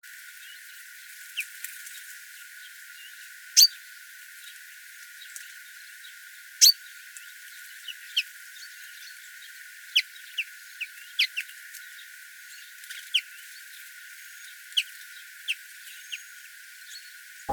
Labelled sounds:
Common Chaffinch (Fringilla coelebs)
- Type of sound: call, flight call, autumn
- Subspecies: coelebs
- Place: Cheboksary, gorod Cheboksary, Chuvashia Republic, Russian Federation
- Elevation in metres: 150
- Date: 2014-09-21 08:00